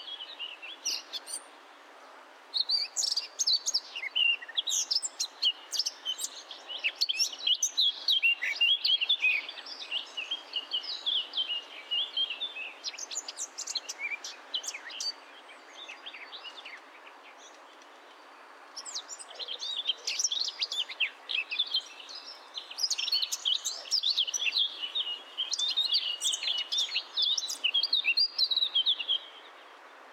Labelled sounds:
Eurasian Blackcap (Sylvia atricapilla)
- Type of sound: song